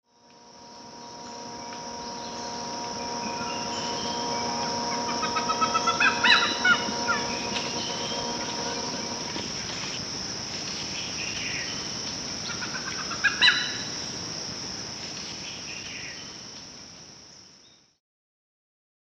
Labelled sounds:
Sulu Hornbill (Anthracoceros montani)
- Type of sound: call
- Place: Tawi-Tawi, Sulu Islands, Philippines